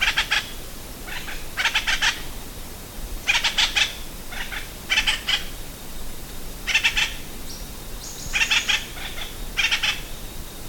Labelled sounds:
Acorn Woodpecker (Melanerpes formicivorus)
- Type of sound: song